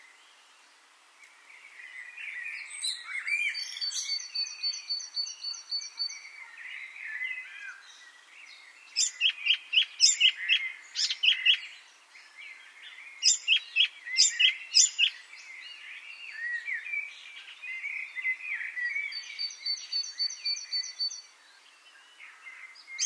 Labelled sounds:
Icterine Warbler (Hippolais icterina)
- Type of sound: song